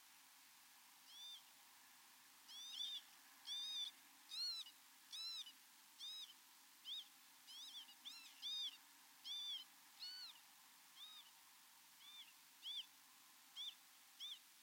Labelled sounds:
Northern Lapwing (Vanellus vanellus)
- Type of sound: alarm call